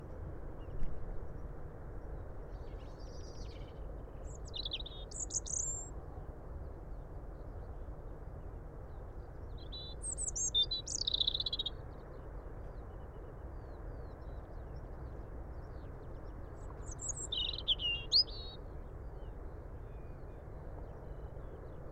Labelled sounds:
European Robin (Erithacus rubecula)
- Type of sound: imitation, song, mimicry/imitation
- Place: Cahore Marsh, Ireland
- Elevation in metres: 0
- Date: 2022-03-23 17:00